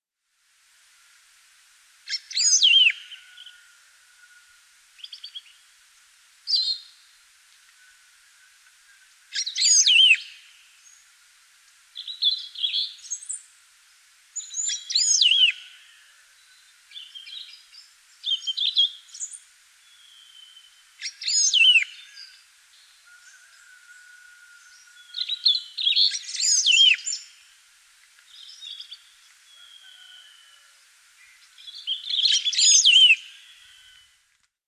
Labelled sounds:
Black-cowled Saltator (Saltator nigriceps)
- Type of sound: song
- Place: Abra Porculla, Piura, Peru
- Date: 2007-12-26 07:20
- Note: ID certainty 100%. (Archiv. tape 522 side A track 21 seq. A)